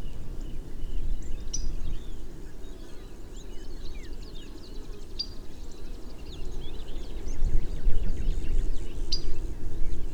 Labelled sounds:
Blue Grosbeak (Passerina caerulea)
- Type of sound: call